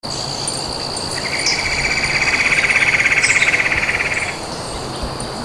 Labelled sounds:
Red-bellied Woodpecker (Melanerpes carolinus)
- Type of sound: call
- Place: Knoxville, Tennessee, United States
- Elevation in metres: 200
- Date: 2010-09-29
- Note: Finally, after years of hearing these doing this call in my neighborhood I finally had my mic on at the right time